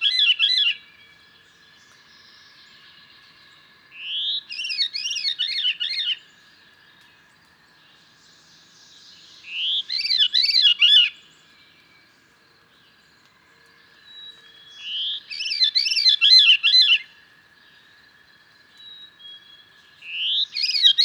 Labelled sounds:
Veery (Catharus fuscescens)
- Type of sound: song